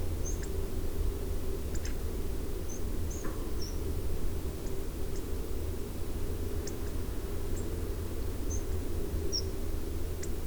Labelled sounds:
Hawfinch (Coccothraustes coccothraustes)
- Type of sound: song
- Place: Bullion, Yvelines, Île-de-France, France
- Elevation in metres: 120
- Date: 2011-03-21 16:30